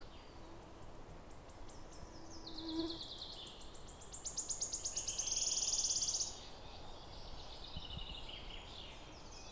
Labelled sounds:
Wood Warbler (Phylloscopus sibilatrix)
- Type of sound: song
- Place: Grössjön, Umeå, Västerbotten, Sweden
- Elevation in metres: 30
- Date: 2021-06-03 08:42